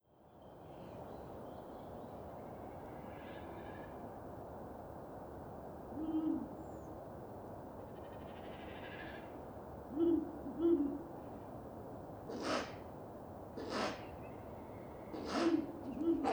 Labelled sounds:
Ural Owl (Strix uralensis)
- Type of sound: call, song
- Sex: male
- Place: Umeå stad, Västerbottens län, Sweden
- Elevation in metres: 10
- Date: 2019-04-28 22:00
- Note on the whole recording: Female answering to singing male , later flying towards him